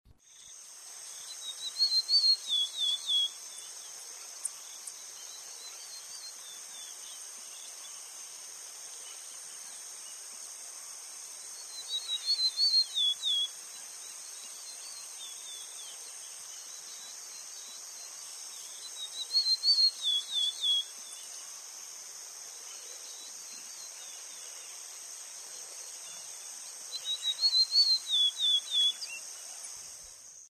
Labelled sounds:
Morelet's Seedeater (Sporophila morelleti)
- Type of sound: song
- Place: La Flor, Nicaragua
- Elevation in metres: 0